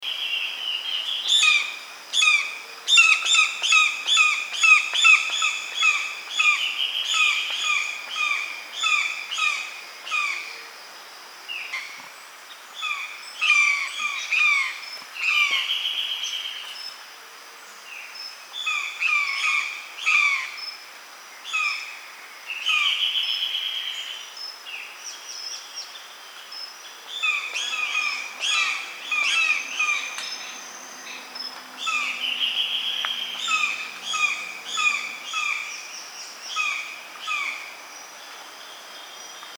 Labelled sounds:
Brown Jay (Psilorhinus morio)
- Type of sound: call
- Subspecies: morio
- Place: Carara NP Loop trail, Costa Rica
- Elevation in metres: 90
- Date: 2016-11-21 07:27